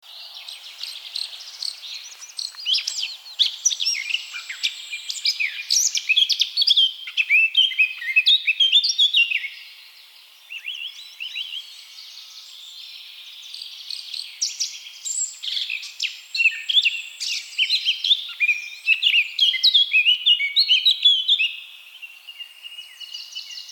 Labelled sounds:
Eurasian Blackcap (Sylvia atricapilla)
- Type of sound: song, subsong
- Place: Hagenheimer Wald near Hofstetten, Landsberg /Lech, Oberbayern, Bayern, Germany
- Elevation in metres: 700
- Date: 2014-04-20 08:25
- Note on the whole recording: this bird is singing a very rich main song (until 3: 46) while sitting high in a tree, and an even very rich subsong, while flitting low through bushes - both kinds of songs with a special sweet motive (00:38 - 47, 01:10, 03:16, 03:26, 04:48, 06:26 f ) and several imitations: for ex. Common Chiffchaff (02:52 f, 05:51), Common Redstart (04:42, 05:24), Nighthingale (05:43), Common Blackbird (07:13)